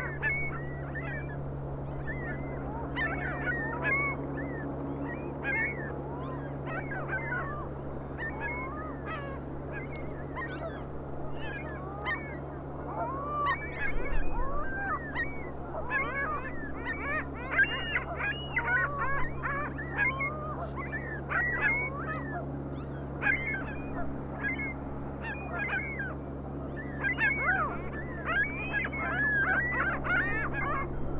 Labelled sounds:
Ring-billed Gull (Larus delawarensis)
- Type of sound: call